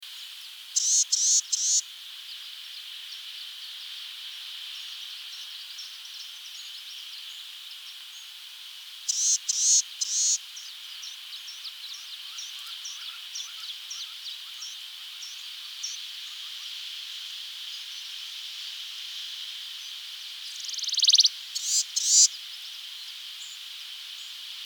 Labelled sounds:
Grey-backed Cisticola (Cisticola subruficapilla)
- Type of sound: call
- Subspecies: subruficapilla
- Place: Porter Rd, S of Roo Els, Overberg District Municipality, Western Cape, South Africa
- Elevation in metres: 10
- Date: 2019-11-20 05:54